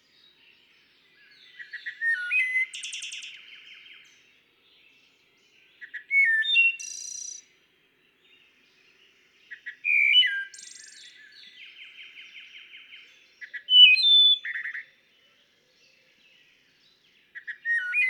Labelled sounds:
Wood Thrush (Hylocichla mustelina)
- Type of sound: dawn song